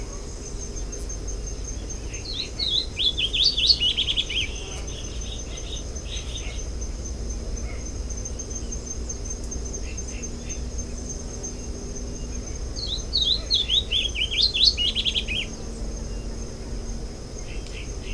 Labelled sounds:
Masked Yellowthroat (Geothlypis aequinoctialis)
- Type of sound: song
- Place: Ilha do Pontal, Piratininga, Niterói, Brazil
- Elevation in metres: 0
- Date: 2020-11-11 06:15